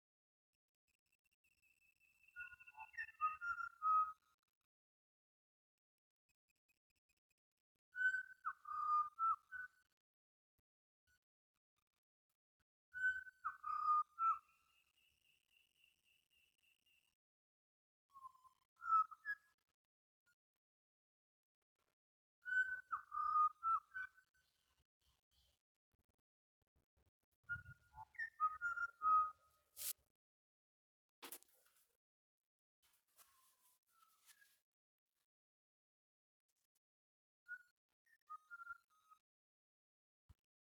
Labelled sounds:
Pied Butcherbird (Cracticus nigrogularis)
- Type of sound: song